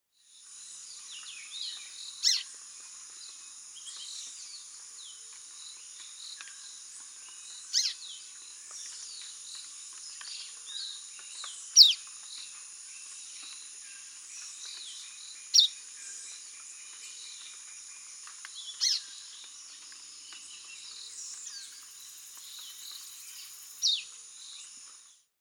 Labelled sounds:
Variable Seedeater (Sporophila corvina)
- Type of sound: call
- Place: Esquinas lodge, Piedras Blancas NP, Puntarenas, Costa Rica
- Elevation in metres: 100
- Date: 2010-03-22 06:40
- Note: (Background: Blue-black Grassquit)